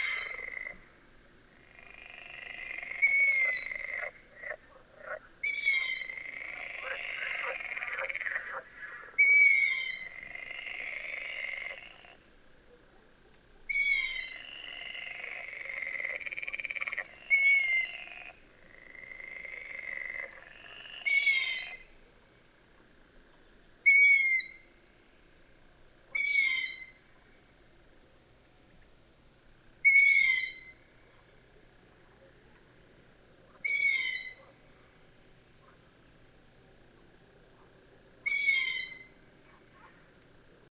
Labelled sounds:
Long-eared Owl (Asio otus)
- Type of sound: begging call